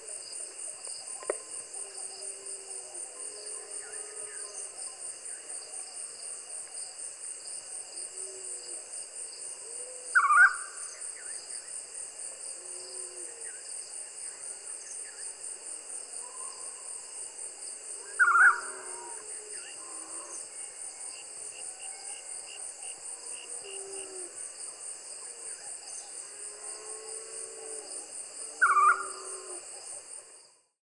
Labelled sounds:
African Scops Owl (Otus senegalensis)
- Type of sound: song